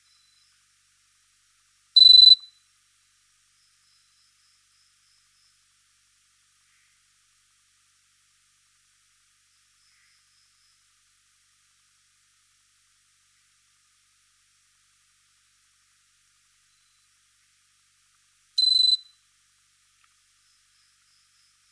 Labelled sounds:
Trellius helverseni
- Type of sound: calling song